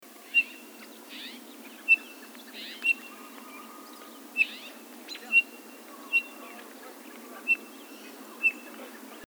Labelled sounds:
Townsend's Solitaire (Myadestes townsendi)
- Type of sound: call
- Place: Garden of the Gods, Colorado Springs, El Paso County, Colorado, United States
- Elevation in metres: 1900
- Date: 2016-12-29 11:43